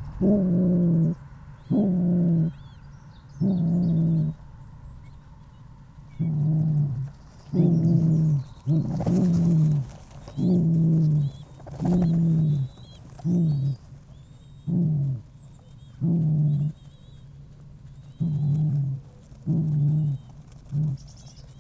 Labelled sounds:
Stock Dove (Columba oenas)
- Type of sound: call
- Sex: female, male
- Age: adult, nestling
- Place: Hessay, York, England, United Kingdom
- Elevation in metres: 20
- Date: 2022-08-11 08:30
- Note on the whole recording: Adult male & female courtship calls in nest. 2 nestlings of first brood still present, quietly calling. Mic in nest